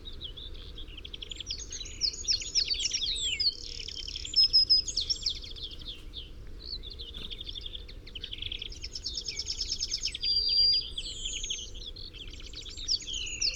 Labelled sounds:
Yellowhammer (Emberiza citrinella)
- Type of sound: song